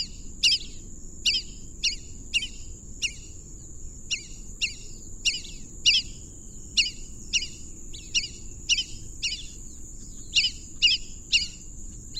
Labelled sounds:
Black-bellied Whistling Duck (Dendrocygna autumnalis)
- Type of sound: alarm call